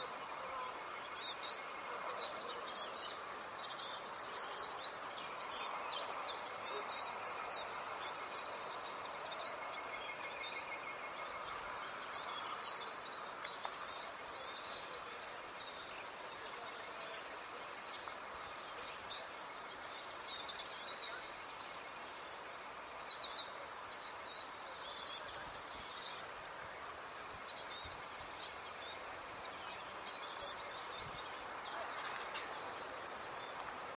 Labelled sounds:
Coal Tit (Periparus ater)
- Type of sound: begging call